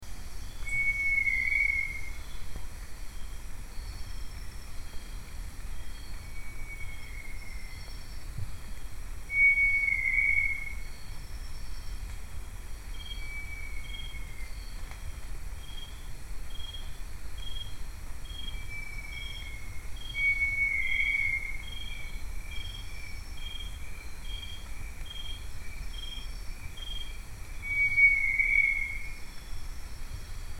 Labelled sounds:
Little Tinamou (Crypturellus soui)
- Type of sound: song
- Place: Taquara - Belmonte, Bahia, Brazil
- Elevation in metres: 220
- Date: 2012-05-10 06:30
- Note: FNJV 29787 - Casa da Floresta